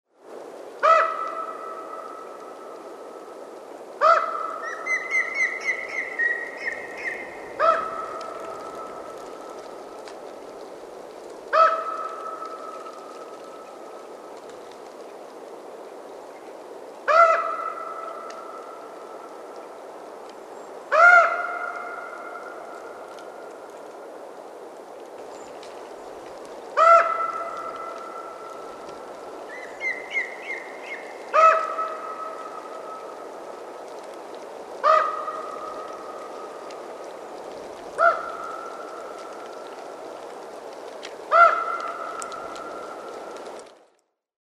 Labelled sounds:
Northern Raven (Corvus corax)
- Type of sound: begging call, call
- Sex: female
- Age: adult
- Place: Gmina Augustów (near Augustów), Augustów County, Podlaskie Voivodeship, Poland
- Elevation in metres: 120
- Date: 2023-12-15 8:00
- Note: Female begging for food from the nest, male in the background